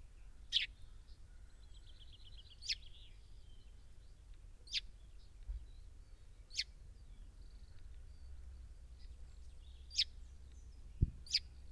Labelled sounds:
Eurasian Tree Sparrow (Passer montanus)
- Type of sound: call